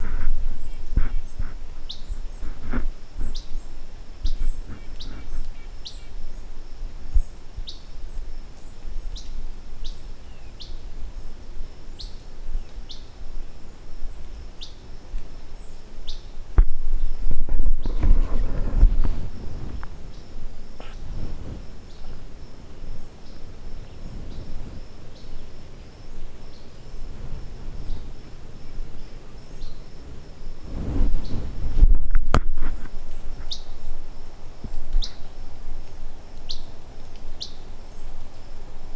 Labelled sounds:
Red-eyed Vireo (Vireo olivaceus)
- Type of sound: call
- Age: adult
- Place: Burt Township (near Shingleton), Alger County, Michigan (Adams Trail near H58), United States
- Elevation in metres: 280
- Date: 2021-08-12 11:00